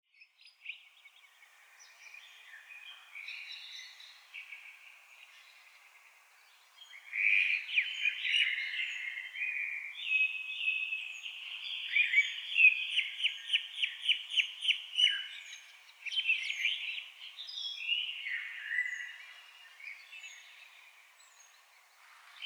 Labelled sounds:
Chinese Blackbird (Turdus mandarinus)
- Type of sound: call, song
- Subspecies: mandarinus
- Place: Tianlin Community, Shanghai, China
- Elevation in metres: 10
- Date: 2022-03-05 05:00